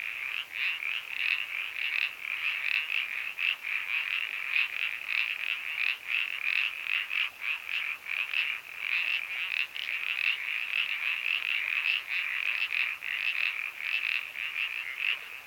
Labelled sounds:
Iberian parsley frog (Pelodytes ibericus)
- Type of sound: advertisement call